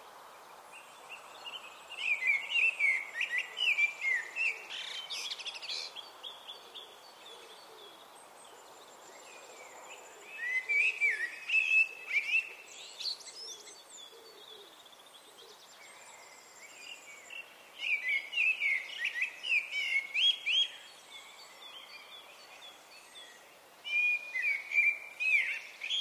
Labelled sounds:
Common Blackbird (Turdus merula)
- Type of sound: song